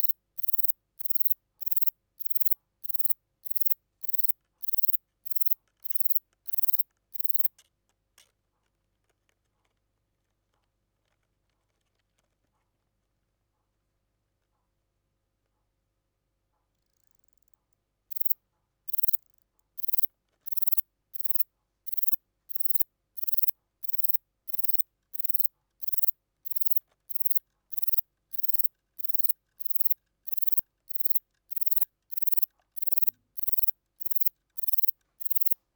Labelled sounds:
Platycleis sabulosa
- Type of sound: calling song